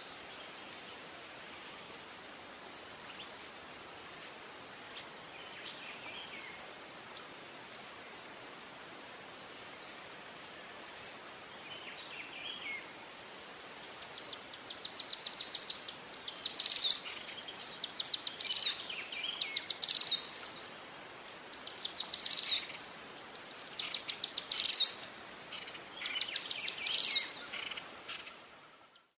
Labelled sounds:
Snowy-throated Kingbird (Tyrannus niveigularis)
- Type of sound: song